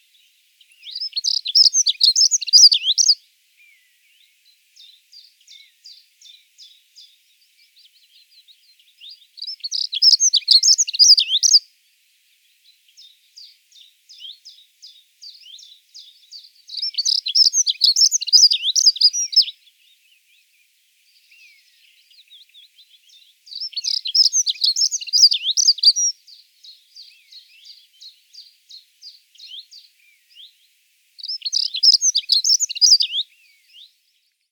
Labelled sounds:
Dunnock (Prunella modularis)
- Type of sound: song